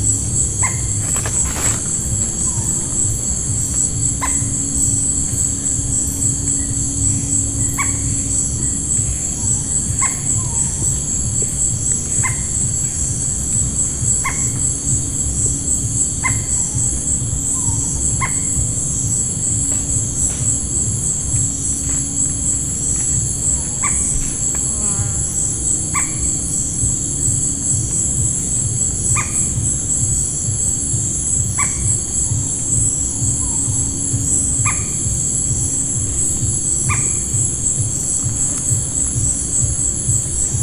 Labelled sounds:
Pompadour Cotinga (Xipholena punicea)
- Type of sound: call